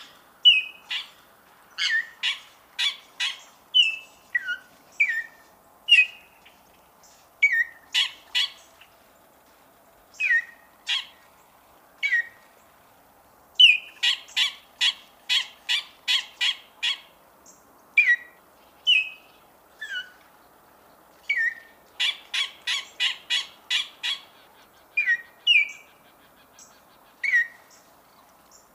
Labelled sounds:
Altamira Oriole (Icterus gularis)
- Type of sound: call